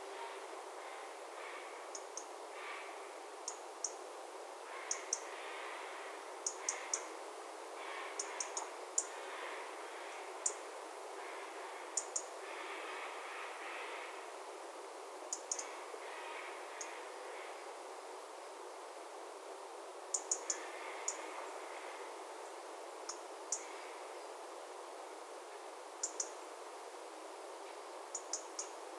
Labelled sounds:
Eurasian Jay (Garrulus glandarius)
- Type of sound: alarm call